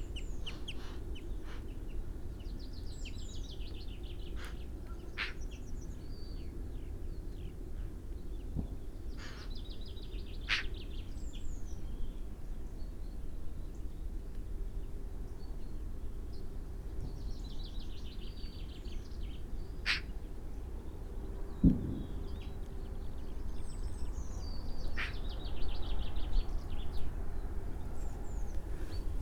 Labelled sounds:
Eurasian Magpie (Pica pica)